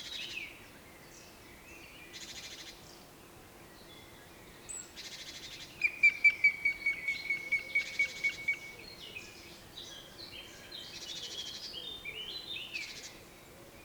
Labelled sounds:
Grey-headed Woodpecker (Picus canus)
- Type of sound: song